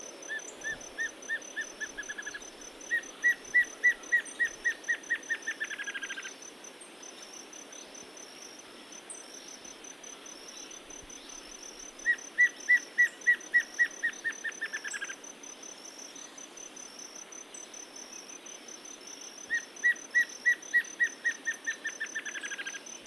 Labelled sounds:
Plain Antvireo (Dysithamnus mentalis)
- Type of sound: song
- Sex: male
- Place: Doutor Pedrinho, Santa Catarina, Brazil
- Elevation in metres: 500
- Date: 2016-01-26 07:50